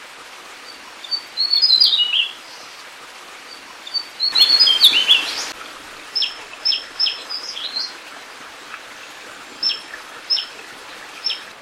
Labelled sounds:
Javan Tesia (Tesia superciliaris)
- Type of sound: call, song
- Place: Gunung Gede National Park, Java, Indonesia
- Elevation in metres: 1800
- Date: 2014-09-30 09:30